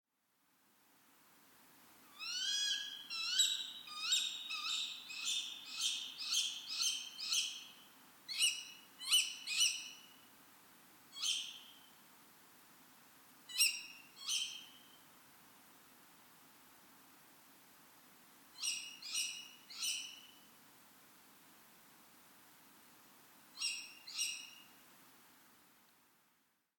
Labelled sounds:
Tawny Owl (Strix aluco)
- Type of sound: call
- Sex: female
- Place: Gmina Dubeninki (near Czarnowo Średnie), gołdapski, Warmińsko-Mazurskie, Poland
- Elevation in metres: 190
- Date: 2021-11-06 18:30
- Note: Temperate mixed forest. Autonomous recorder